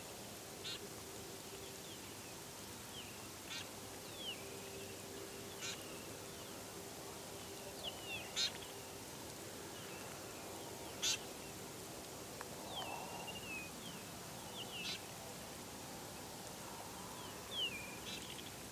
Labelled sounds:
Trumpeter Finch (Bucanetes githagineus)
- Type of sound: flight call, nocturnal flight call
- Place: Province de Boulemane, Fès-Meknès, Morocco
- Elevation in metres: 950
- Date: 2020-05-18 04:05